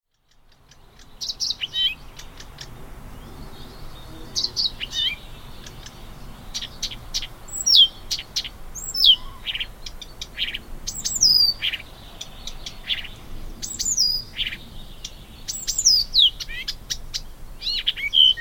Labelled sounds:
Blyth's Reed Warbler (Acrocephalus dumetorum)
- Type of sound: song
- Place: Borgholm, Kalmar County, Sweden
- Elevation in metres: 5
- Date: 2013-06-09 12:30